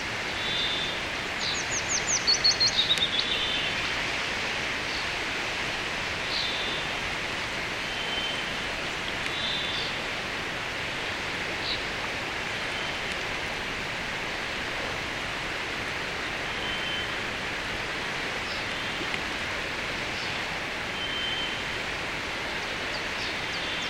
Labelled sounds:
Brambling (Fringilla montifringilla)